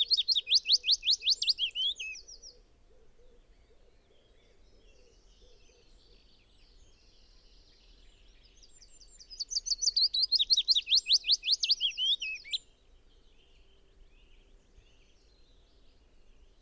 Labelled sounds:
Willow Warbler (Phylloscopus trochilus)
- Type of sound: song